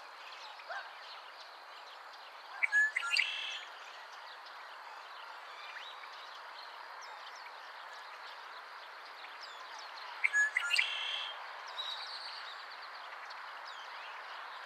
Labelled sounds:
Red-winged Blackbird (Agelaius phoeniceus)